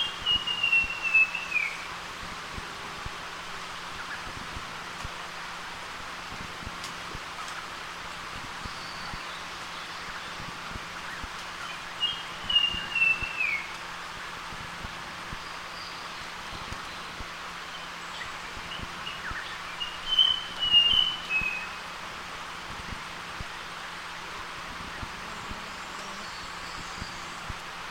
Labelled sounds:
Northern Fantail (Rhipidura rufiventris)